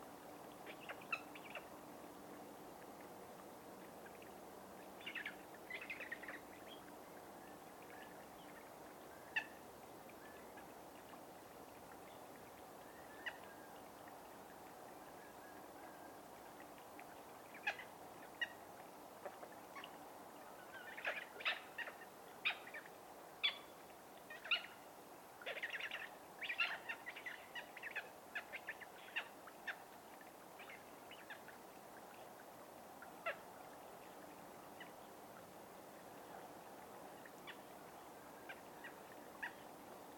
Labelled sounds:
Black-tailed Godwit (Limosa limosa)
- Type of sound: call